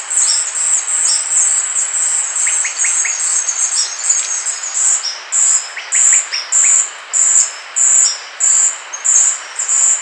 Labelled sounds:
Whiskered Wren (Pheugopedius mystacalis)
- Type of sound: call